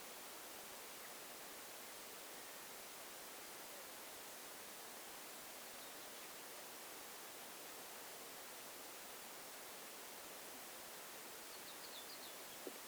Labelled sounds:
Common Whitethroat (Curruca communis)
- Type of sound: song